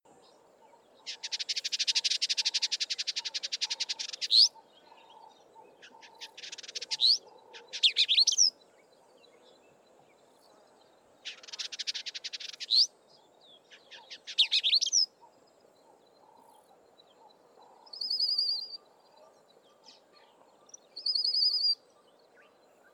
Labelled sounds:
Dusky Indigobird (Vidua funerea)
- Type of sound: song
- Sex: male
- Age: adult
- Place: Inxuba Yethemba Local Municipality (near Mount Zebra National Park), Stormberg District, Eastern Cape, South Africa
- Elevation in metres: 1200
- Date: 2021-01-30 11:30
- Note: Bird seen calling from the top of a tree and mimicking the African Firefinch towards the end of the soundclip